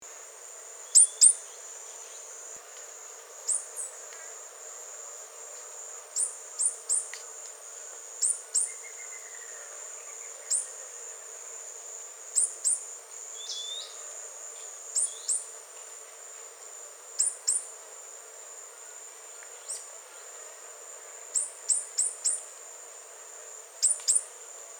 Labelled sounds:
Short-billed Honeycreeper (Cyanerpes nitidus)
- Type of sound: call
- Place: Cristalino Jungle Lodge, MT, Brazil
- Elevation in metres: 250
- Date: 2009-09-09 16:00
- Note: calls from a pair